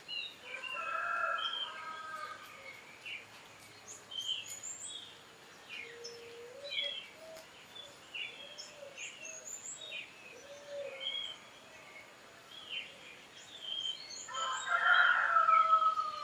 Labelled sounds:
Crowned Slaty Flycatcher (Griseotyrannus aurantioatrocristatus)
- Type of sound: song